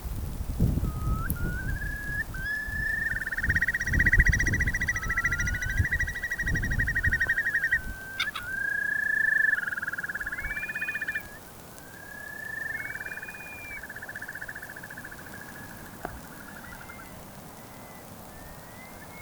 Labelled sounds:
Eurasian Whimbrel (Numenius phaeopus)
- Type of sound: duet, song
- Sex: male
- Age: adult
- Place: Djúpivogur, Múlaþing, Iceland
- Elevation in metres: 10
- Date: 2022-05-29 15:22
- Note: Noise Reduction